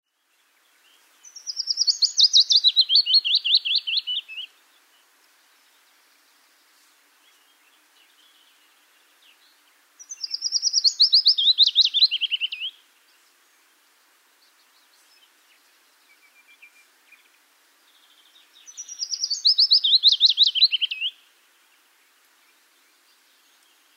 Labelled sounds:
Willow Warbler (Phylloscopus trochilus)
- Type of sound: song
- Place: Waalsdorpervlakte, Meijendel, Wassenaar, ZH, Netherlands
- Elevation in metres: 2
- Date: 2013-05-27 08:00
- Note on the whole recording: Irregular song. [52.115, 4.334]